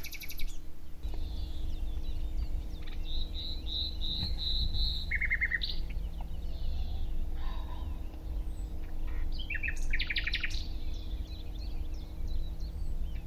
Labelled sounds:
Common Nightingale (Luscinia megarhynchos)
- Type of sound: song